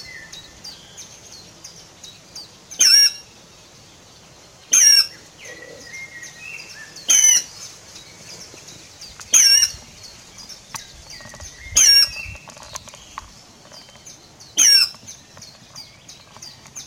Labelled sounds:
Water Rail (Rallus aquaticus)
- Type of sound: alarm call